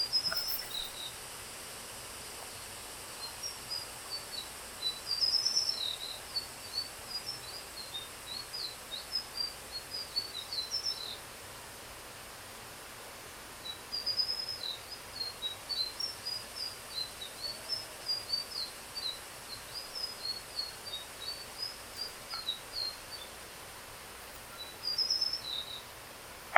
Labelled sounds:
Indigo Flycatcher (Eumyias indigo)
- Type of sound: song
- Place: Mt Kinabalu Nr Park HQ Sabah, Malaysia
- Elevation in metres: 1563
- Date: 2018-03-31 16:00
- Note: Bird seen but not fully ID 'd